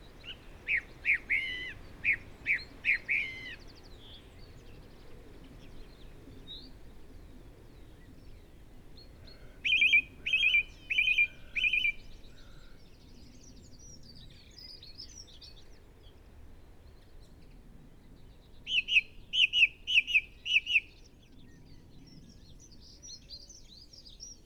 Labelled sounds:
Song Thrush (Turdus philomelos)
- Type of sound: song
- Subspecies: clarkei
- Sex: male
- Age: adult
- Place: Ryedale District (near Helperthorpe), North Yorkshire, England, United Kingdom
- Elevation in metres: 90
- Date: 2021-05-09 06:26